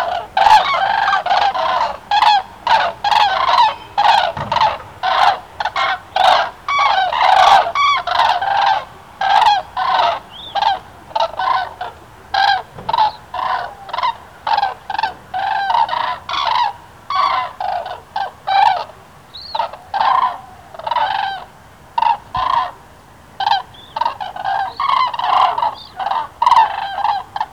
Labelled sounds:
Common Crane (Grus grus)
- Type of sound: nocturnal flight call